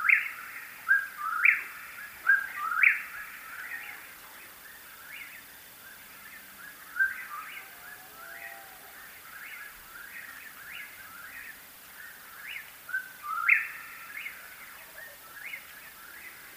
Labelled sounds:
Eastern Whip-poor-will (Antrostomus vociferus)